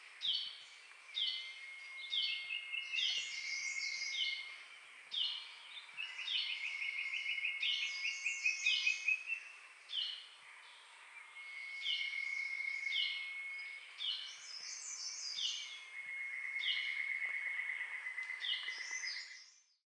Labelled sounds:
Purple Cochoa (Cochoa purpurea)
- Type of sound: song